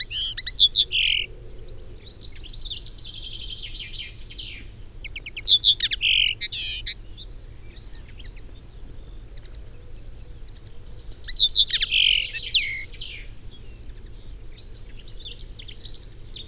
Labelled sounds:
Common Linnet (Linaria cannabina)
- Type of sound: song